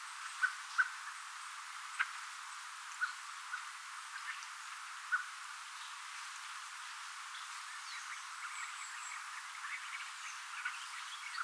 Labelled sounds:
Fieldfare (Turdus pilaris)